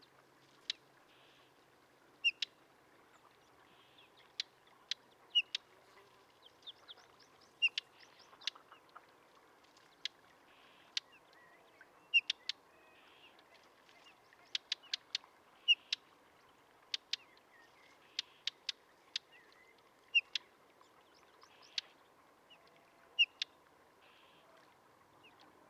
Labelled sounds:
Whinchat (Saxicola rubetra)
- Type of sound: alarm call